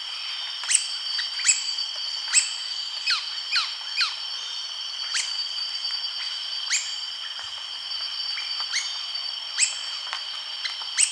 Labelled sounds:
Ochre-bellied Flycatcher (Mionectes oleagineus)
- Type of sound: song